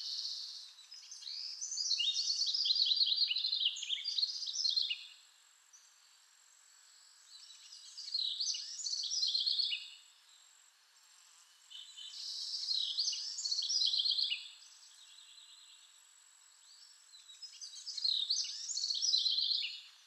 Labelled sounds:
House Wren (Troglodytes aedon)
- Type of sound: song